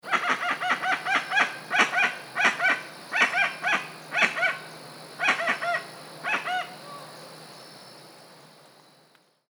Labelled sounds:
Dusky-legged Guan (Penelope obscura)
- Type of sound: canto
- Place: Parque Estadual de Intervales, Brazil
- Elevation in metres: 950
- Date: 2019-05-31 06:20